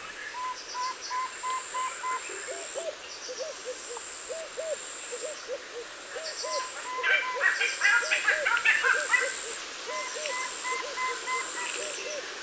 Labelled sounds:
White-spotted Flufftail (Sarothrura pulchra)
- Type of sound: song